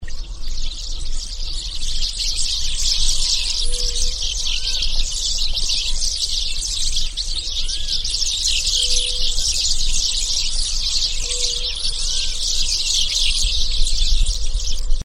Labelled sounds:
Dickcissel (Spiza americana)
- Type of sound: Flocking calls
- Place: Maturin-La Pica, Venezuela
- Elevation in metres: 50
- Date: 2007-03-25 08:00
- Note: This was a flock of several hundred